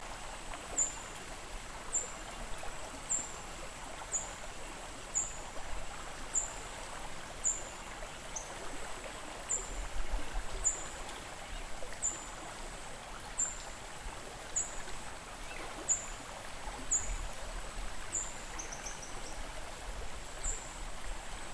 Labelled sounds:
Cassin's Flycatcher (Muscicapa cassini)
- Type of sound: begging call
- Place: Parc National de la Forêt de Taï, Ivory Coast
- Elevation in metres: 130
- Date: 2015-03-05 12:00